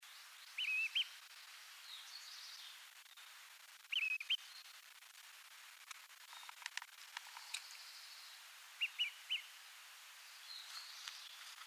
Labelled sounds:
Olive-sided Flycatcher (Contopus cooperi)
- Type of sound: call
- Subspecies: majorinus
- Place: Bluff Lake, San Bernardino Mountains, San Bernardino, California, United States
- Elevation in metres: 2200
- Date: 1997-05-20 12:00
- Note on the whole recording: energized call variety, peer-pip, pip-pip-pip calls